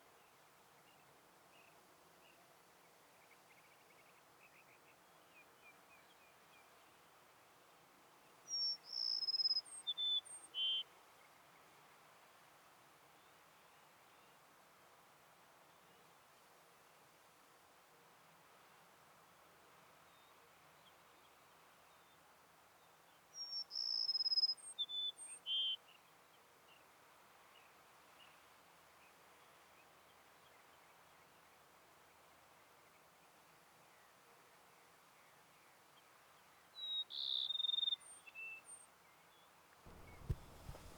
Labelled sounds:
Cassin's Sparrow (Peucaea cassinii)
- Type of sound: song